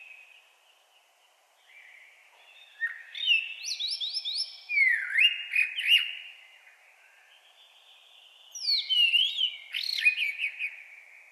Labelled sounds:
Chinese Blackbird (Turdus mandarinus)